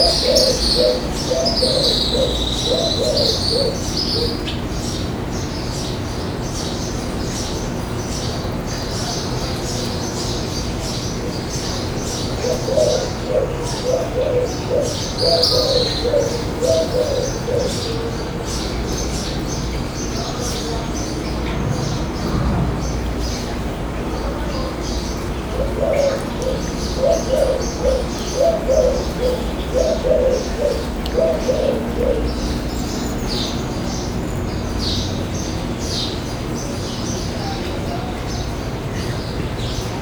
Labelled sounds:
Eurasian Collared Dove (Streptopelia decaocto)
- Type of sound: song